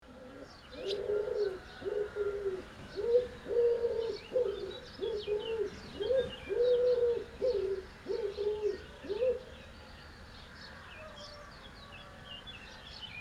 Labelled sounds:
Common Wood Pigeon (Columba palumbus)
- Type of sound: song
- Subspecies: palumbus
- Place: Toky, Pidvolochys'kyi district, Ternopil's'ka oblast, Ukraine
- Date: 2019-05-18 06:12